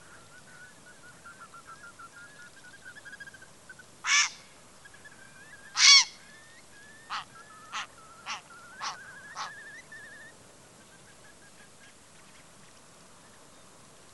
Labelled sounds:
Grey Heron (Ardea cinerea)
- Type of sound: call
- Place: Coddstown, Wexford, County Wexford, Ireland
- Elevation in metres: 0
- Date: 2022-05-07 02:00